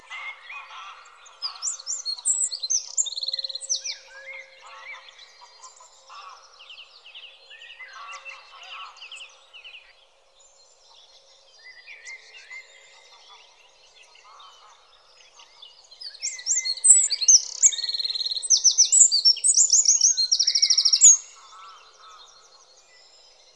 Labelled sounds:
Eurasian Wren (Troglodytes troglodytes)
- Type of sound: song
- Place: Gmina Jeziorzany (near Blizocin), Lubartów County, Lublin Voivodeship, Poland
- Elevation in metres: 130
- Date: 2022-04-25 07:10